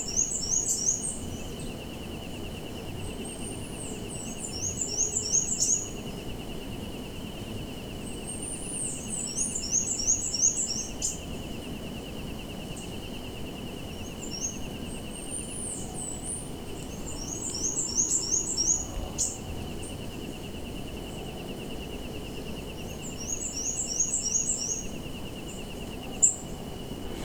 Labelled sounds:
Black-and-white Warbler (Mniotilta varia)
- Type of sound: song